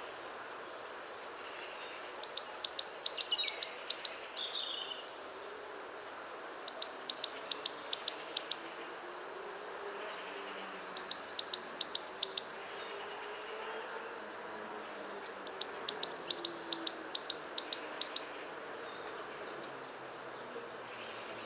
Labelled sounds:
Great Tit (Parus major)
- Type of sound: song